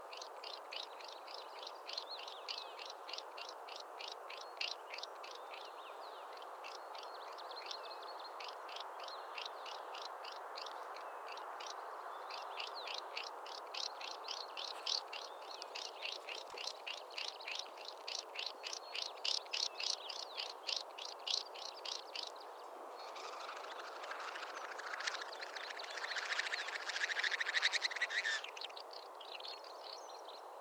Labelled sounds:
Swinhoe's Snipe (Gallinago megala)
- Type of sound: song
- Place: Dzhidinsky District, Buryatiya Republits, Russian Federation
- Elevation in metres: 1400
- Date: 2019-06-01 11:00